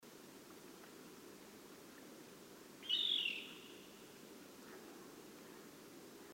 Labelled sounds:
Water Rail (Rallus aquaticus)
- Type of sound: nocturnal flight call
- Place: Penderi, Valles pagasts, Latvia
- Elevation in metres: 40
- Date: 2014-03-22 23:45